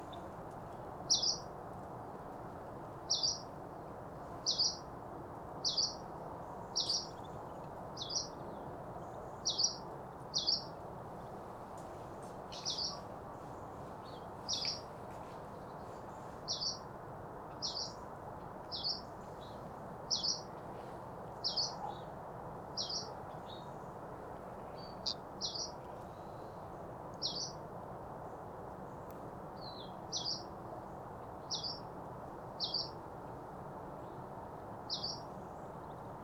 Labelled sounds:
Hume's Leaf Warbler (Phylloscopus humei)
- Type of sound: call
- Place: Dahme-Spreewald (near Heidesee), Brandenburg, Germany
- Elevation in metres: 40
- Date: 2020-11-20 08:14